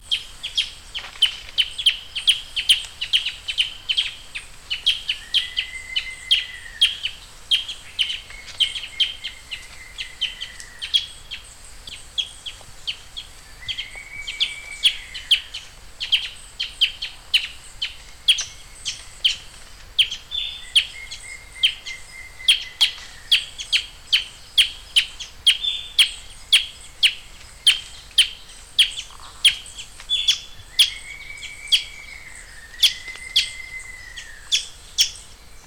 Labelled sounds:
Brazilian Tanager (Ramphocelus bresilia)
- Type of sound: call
- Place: Ubatuba - Folha Seca road, Sao Paulo, Brazil
- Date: 2004-07-22 16:45
- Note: ID certainty 100%. (Archiv. tape 321 side A track 11 seq. A)